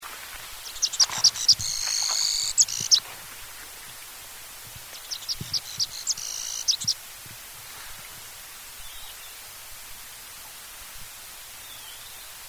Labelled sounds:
Pechora Pipit (Anthus gustavi)
- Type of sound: song
- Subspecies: menzbieri
- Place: Arkharinskiy rayon, Amurskaya oblast', Russian Federation
- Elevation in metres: 100
- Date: 2015-06-11 11:00